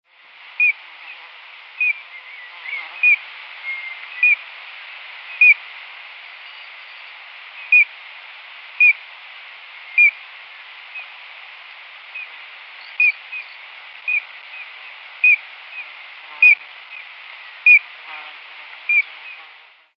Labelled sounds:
Collared Crescentchest (Melanopareia torquata)
- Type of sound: song
- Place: Chapada dos Guimaraes, Mato Grosso, Brazil
- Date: 1997-10-01